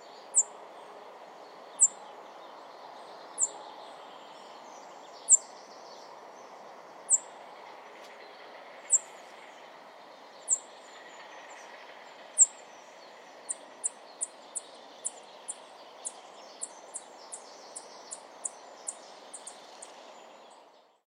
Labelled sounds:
Cirl Bunting (Emberiza cirlus)
- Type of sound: call